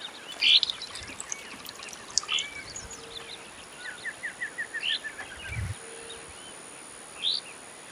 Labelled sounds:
White-winged Swallow (Tachycineta albiventer)
- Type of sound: call
- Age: adult
- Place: Santa Rita do Novo Destino, Goiás, Chácara Jayrson, Brazil
- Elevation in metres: 500
- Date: 2020-07-14 10:40